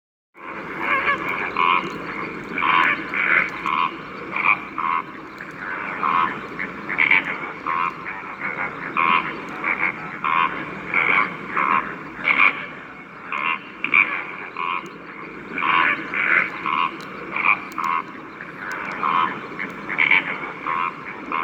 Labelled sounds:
Greater Flamingo (Phoenicopterus roseus)
- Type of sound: call, song
- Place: Airoli (near Navi Mumbai), Mumbai Suburban, Maharashtra, India
- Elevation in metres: 0
- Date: 2021-12-27 11:00